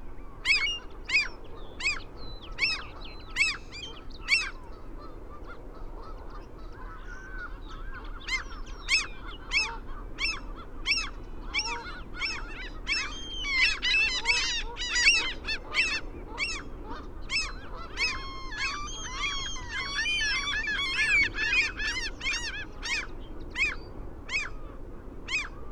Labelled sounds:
Common Gull (Larus canus)